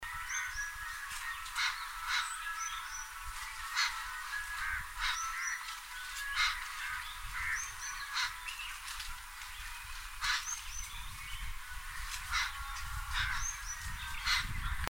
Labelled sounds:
Jungle Babbler (Argya striata)
- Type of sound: call
- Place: Calangute Hills, North Goa, Goa, India
- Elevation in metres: 10
- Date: 2017-12-15 16:00
- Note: Party of Jungle Babbler. Same recording as XC402275